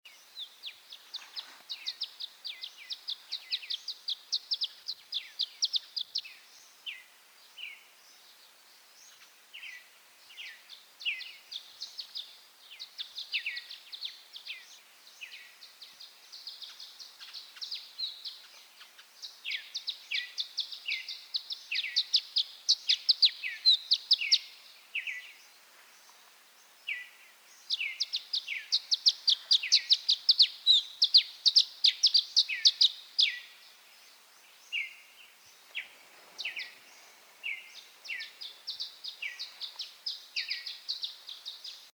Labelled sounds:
Violet-green Swallow (Tachycineta thalassina)
- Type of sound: call
- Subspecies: thalassina
- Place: La Corona Arriba, Sierra San Pedro Martir, Baja California, Mexico
- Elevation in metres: 2300
- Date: 2001-06-15 04:55
- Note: good dawn calling by swallows but also loud bluebird dawn performance; as T. t. lepida by Grinnell, see Unitt citing Phillips 1986 for the merger